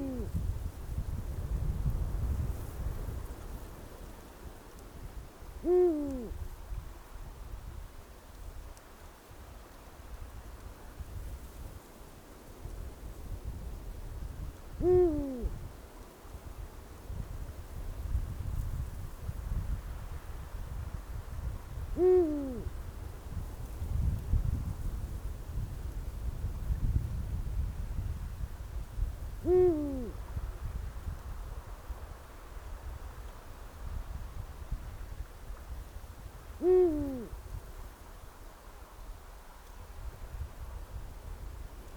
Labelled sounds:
Eurasian Eagle-Owl (Bubo bubo)
- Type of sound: song